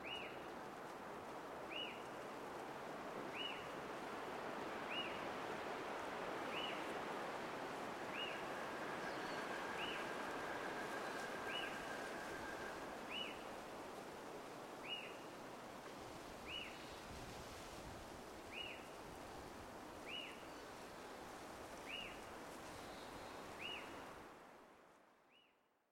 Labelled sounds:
Chilean Elaenia (Elaenia chilensis)
- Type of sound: song
- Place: San Carlos de Bariloche, Bariloche, Río Negro, Argentina
- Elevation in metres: 800
- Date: 2017-11-03 17:00